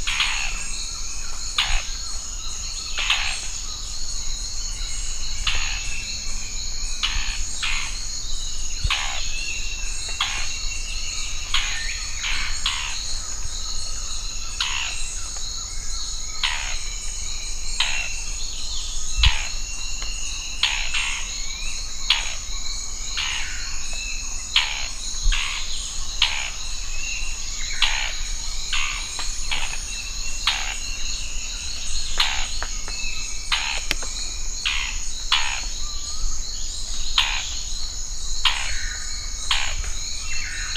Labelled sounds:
Buff-throated Foliage-gleaner (Automolus ochrolaemus)
- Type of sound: call